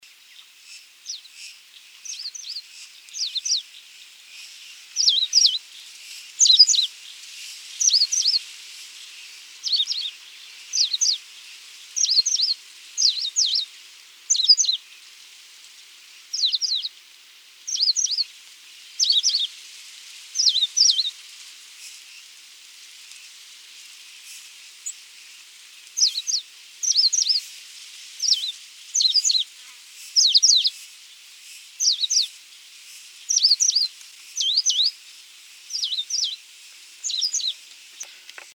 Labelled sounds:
Coal-crested Finch (Charitospiza eucosma)
- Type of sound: song
- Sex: male
- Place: Agua Fria Road, Chapada dos Guimaraes, MT, Brazil
- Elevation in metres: 300
- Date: 2000-08-30 09:58
- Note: cerrado - natural song of male in tree 25m away - possibly same individual as in XC84461